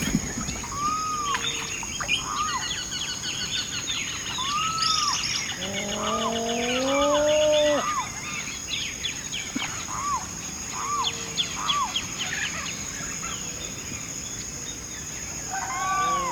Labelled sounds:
Rufescent Tiger Heron (Tigrisoma lineatum)
- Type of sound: song
- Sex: male
- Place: Beni Department, Bolivia
- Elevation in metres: 160
- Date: 2022-02-01 06:31